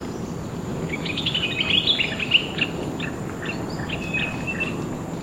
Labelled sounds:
Olive-winged Bulbul (Pycnonotus plumosus)
- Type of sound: song
- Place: Central Catchment Nature Reserve, Singapore
- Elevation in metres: 60
- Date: 2013-08-12 09:30